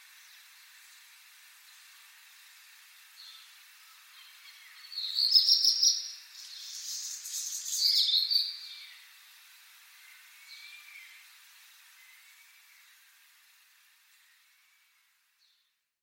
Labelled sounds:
Black Redstart (Phoenicurus ochruros)
- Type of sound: song